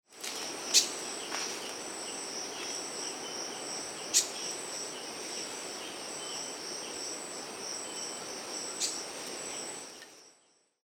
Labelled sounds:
Little Spiderhunter (Arachnothera longirostra)
- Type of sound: call
- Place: Nabang-Xima trail, Nabang, Dehong, Yunnan, China
- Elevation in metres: 475
- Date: 2008-05-28 17:00
- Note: Scrubby, secondary habitat with fragments of forest